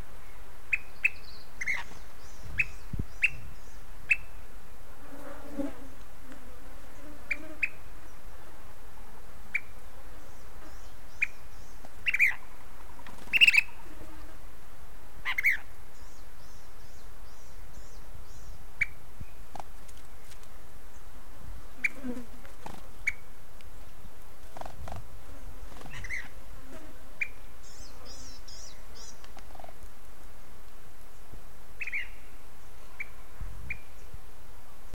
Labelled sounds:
Ash-throated Flycatcher (Myiarchus cinerascens)